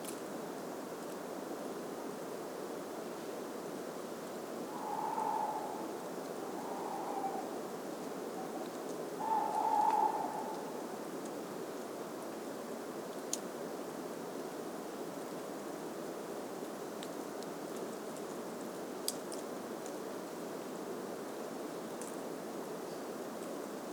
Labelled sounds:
Tawny Owl (Strix aluco)
- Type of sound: song